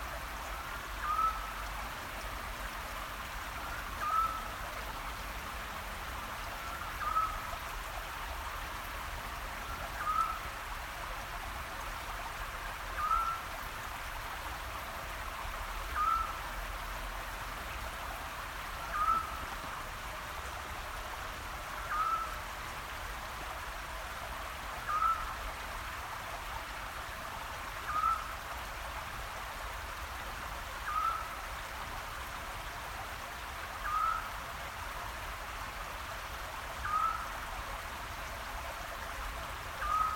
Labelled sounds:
Eurasian Scops Owl (Otus scops)
- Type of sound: call